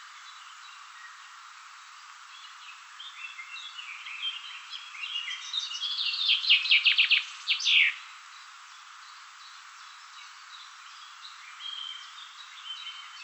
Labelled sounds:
Common Chaffinch (Fringilla coelebs)
- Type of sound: song